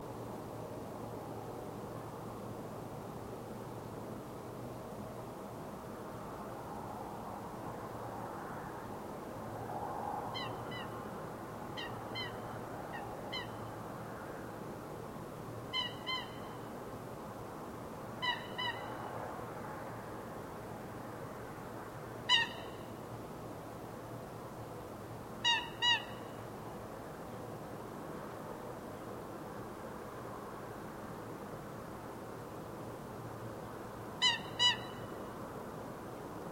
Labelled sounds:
Eurasian Coot (Fulica atra)
- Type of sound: call, flight call, nocturnal
- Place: Driel, Overbetuwe, Gelderland, Netherlands
- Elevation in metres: 10
- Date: 2017-03-04 01:30